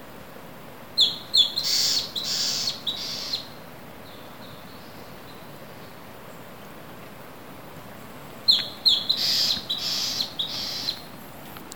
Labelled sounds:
Streak-headed Antbird (Drymophila striaticeps)
- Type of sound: song